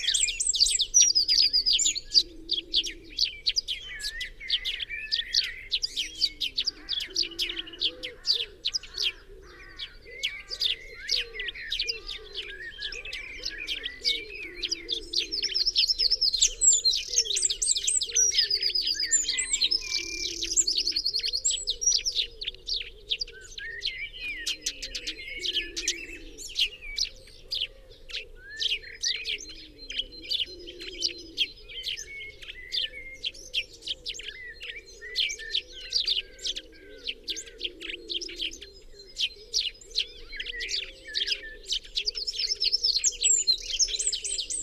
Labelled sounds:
Eurasian Tree Sparrow (Passer montanus)